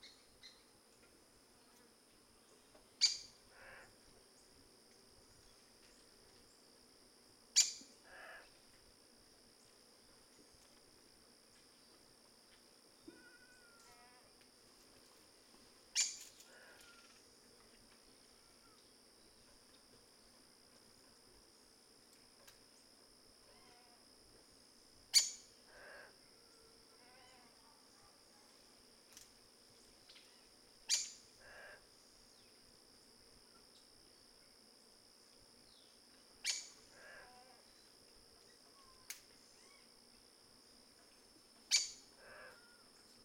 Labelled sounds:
Squirrel Cuckoo (Piaya cayana)
- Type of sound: call